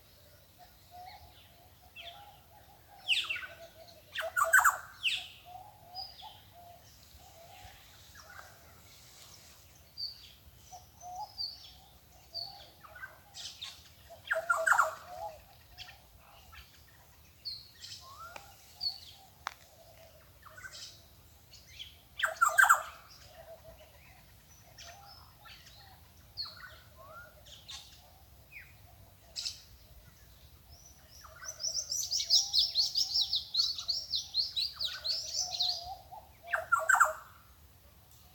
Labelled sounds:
Green Oriole (Oriolus flavocinctus)
- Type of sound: song